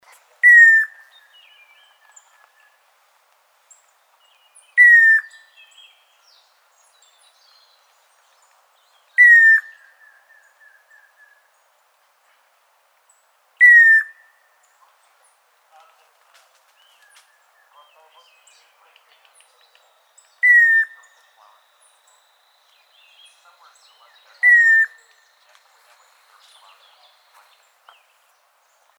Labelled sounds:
Rufous-faced Antpitta (Grallaria erythrotis)
- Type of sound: call
- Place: 'Siberia' NE of Empalme, Santa Cruz dept., Bolivia
- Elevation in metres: 2600
- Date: 2009-09-18 08:30
- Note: Natural call from an unseen bird in dense understory in humid cloudforest edge